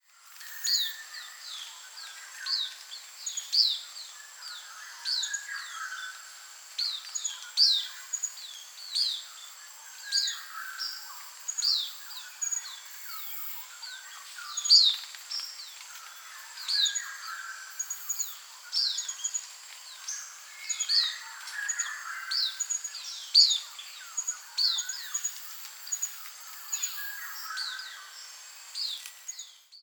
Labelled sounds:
Swinhoe's White-eye (Zosterops simplex)
- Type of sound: call
- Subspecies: erwini
- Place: Pulau Ubin, near Noordin, Singapore
- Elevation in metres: 20
- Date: 2021-07-22 07:30